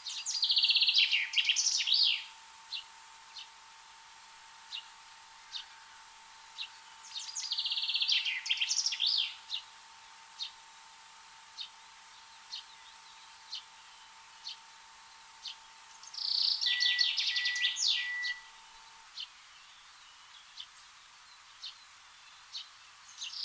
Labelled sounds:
Common Chaffinch (Fringilla coelebs)
- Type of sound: song